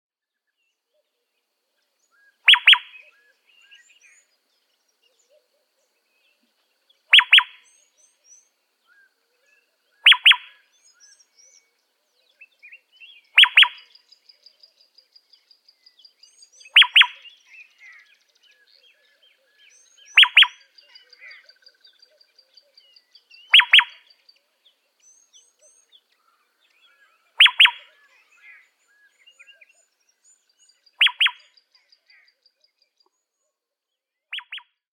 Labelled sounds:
Crimson-breasted Shrike (Laniarius atrococcineus)
- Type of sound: call
- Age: adult
- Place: City of Matlosana (near Klerksdorp), Southern DC, North West, South Africa
- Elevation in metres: 1400
- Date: 2022-04-03 08:30
- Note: Calling from well developed woodland against side of steep hill